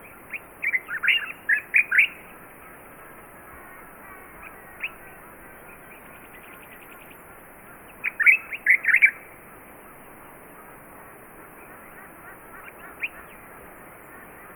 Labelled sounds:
Dark-capped Bulbul (Pycnonotus tricolor)
- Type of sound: song